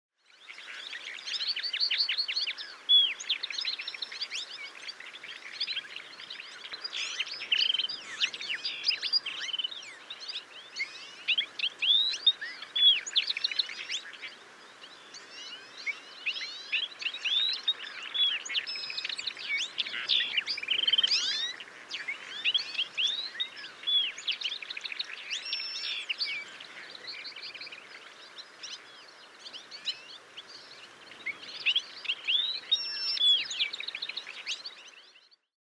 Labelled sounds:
Black-headed Canary (Serinus alario)